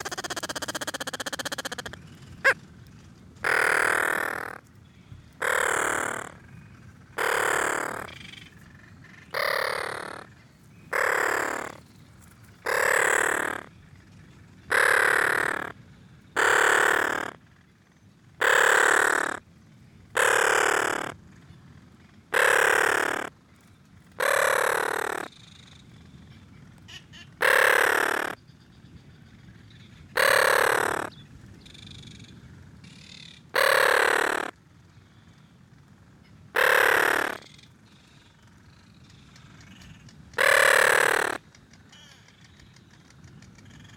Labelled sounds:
Bridled Tern (Onychoprion anaethetus)
- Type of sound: alarm call
- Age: adult
- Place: Wilson Island, Queensland, Australia
- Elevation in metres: 10
- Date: 2007-10-30 12:00
- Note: alarm at nest, very close